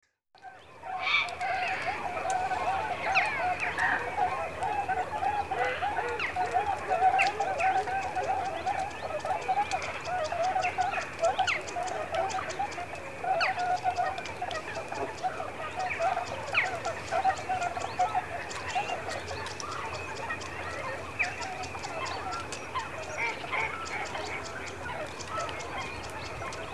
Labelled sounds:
Tundra Swan (Cygnus columbianus)
- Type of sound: call
- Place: Arles, Bouches-du-Rhone, Provence-Alpes-Côte d'Azur, France
- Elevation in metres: 0
- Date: 1993-12-13 17:00